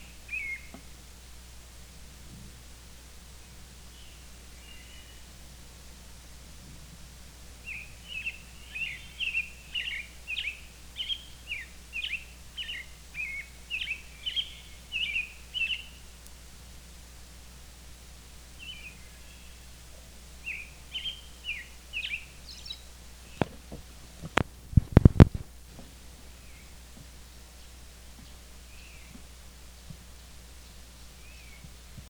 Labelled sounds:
Rose-breasted Grosbeak (Pheucticus ludovicianus)
- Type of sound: song